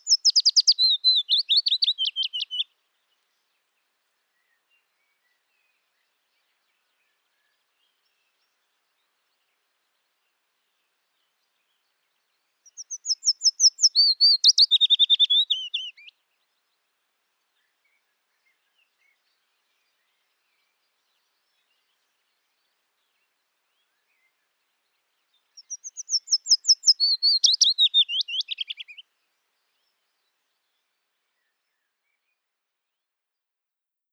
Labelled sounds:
Willow Warbler (Phylloscopus trochilus)
- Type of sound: song